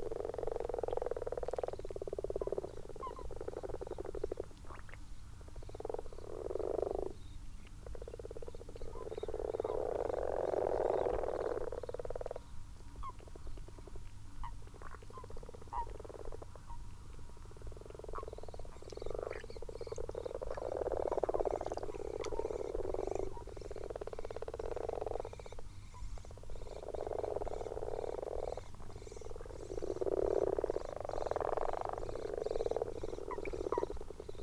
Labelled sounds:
Common Frog (Rana temporaria)
- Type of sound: advertisement call